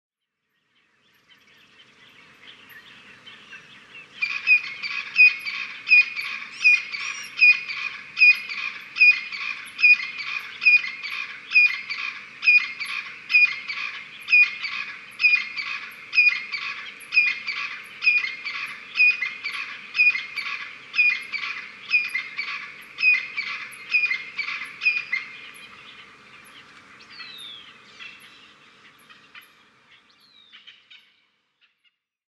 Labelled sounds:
Crested Francolin (Ortygornis sephaena)
- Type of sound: song
- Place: Manyeleti Game Reserve, South Africa
- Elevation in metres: 360
- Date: 2023-08-31 06:30